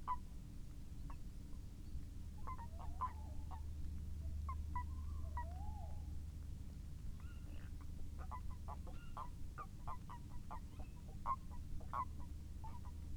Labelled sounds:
Common Toad (Bufo bufo)
- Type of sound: advertisement call